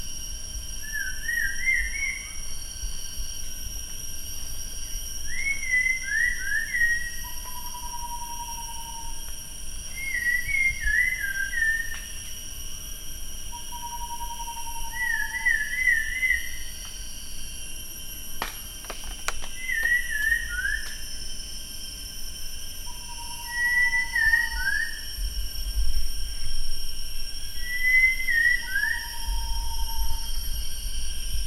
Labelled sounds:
Rufous-tailed Shama (Copsychus pyrropygus)
- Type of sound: song
- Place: Sungai Wain Protection Forest, East Kalimantan, Borneo, Indonesia
- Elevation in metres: 40
- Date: 2016-11-07 07:00
- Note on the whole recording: Song possibly given by an immature bird??